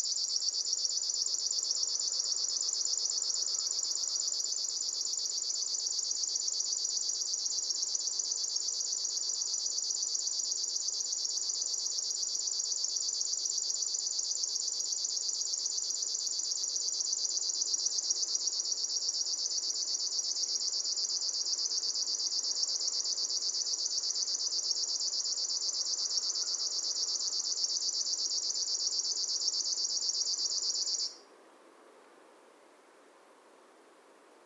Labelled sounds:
River Warbler (Locustella fluviatilis)
- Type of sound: song